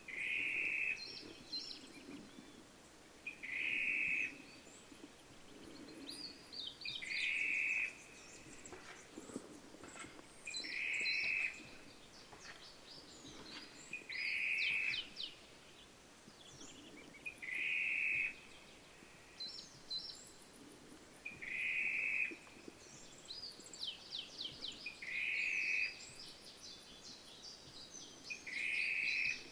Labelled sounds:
Panao Antpitta (Grallaria oneilli)
- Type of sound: song?